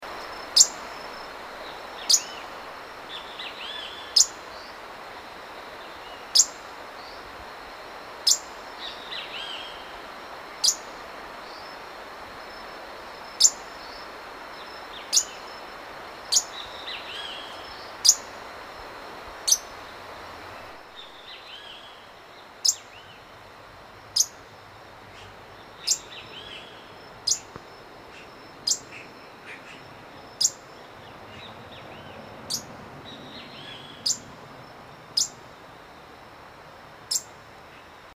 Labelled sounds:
Yellow-lored Tody-Flycatcher (Todirostrum poliocephalum)
- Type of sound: call
- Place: Reserva Feliciano Miguel Abdala, Brazil
- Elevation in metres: 400
- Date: 2015-08-11 16:30